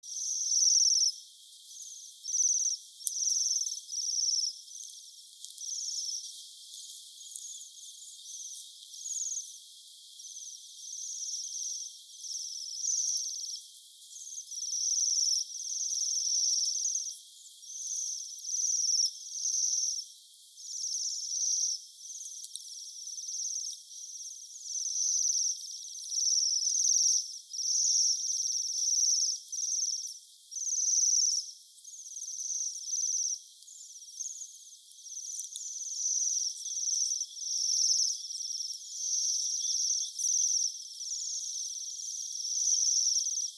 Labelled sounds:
Bohemian Waxwing (Bombycilla garrulus)
- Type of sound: song
- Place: Cheboksary, gorod Cheboksary, Chuvashskaya Respublika, Russian Federation
- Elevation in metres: 70
- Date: 2014-03-18 15:00